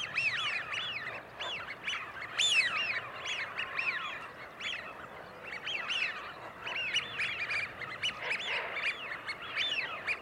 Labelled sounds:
Eurasian Wigeon (Mareca penelope)
- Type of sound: call